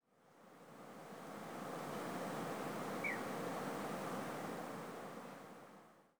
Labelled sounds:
Striated Heron (Butorides striata)
- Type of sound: call, flight call, nocturnal flight call
- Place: Tianlin Community, Shanghai, China
- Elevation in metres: 10
- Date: 2023-06-27 03:46